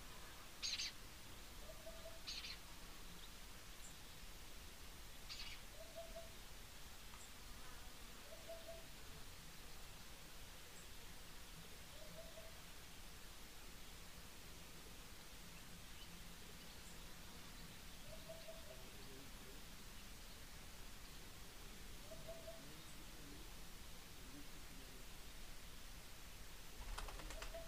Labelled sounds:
Lesser Kestrel (Falco naumanni)